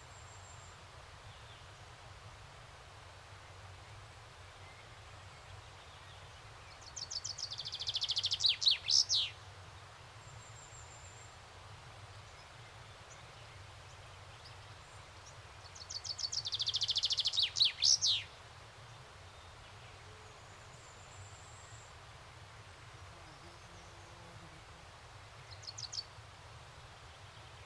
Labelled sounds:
Common Chaffinch (Fringilla coelebs)
- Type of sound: song